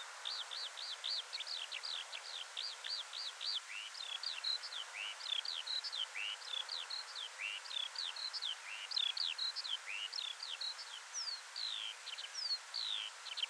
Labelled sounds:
Eurasian Skylark (Alauda arvensis)
- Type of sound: song